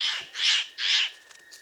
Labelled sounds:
Steller's Jay (Cyanocitta stelleri)
- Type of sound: call
- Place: San Agustín Etla, San Agustín Etla, Oaxaca, Mexico
- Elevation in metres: 1800
- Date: 2021-05-02 10:30